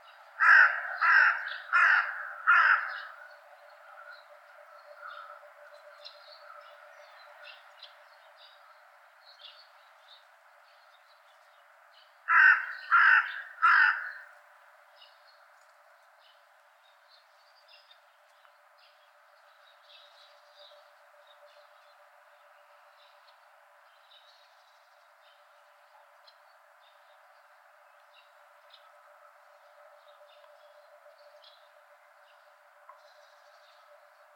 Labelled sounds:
Carrion Crow (Corvus corone)
- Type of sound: call